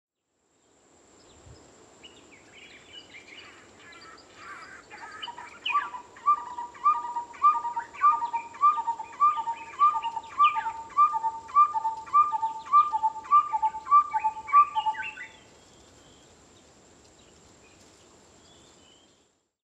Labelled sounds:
Black-collared Barbet (Lybius torquatus)
- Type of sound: duet, song
- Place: Kafue National Park, Zambia
- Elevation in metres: 1100
- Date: 2023-08-24 16:30